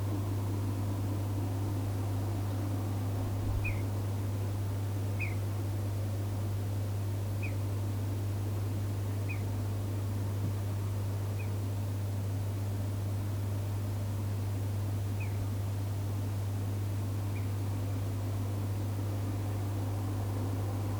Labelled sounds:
Eurasian Dotterel (Charadrius morinellus)
- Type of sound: nocturnal flight call
- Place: Great Britain, Kent, England, United Kingdom
- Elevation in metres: 10
- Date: 2022-08-24 01:10
- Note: - Possible, called 7 times. - Added amplification, noise reduction for background noise and upped the gain slightly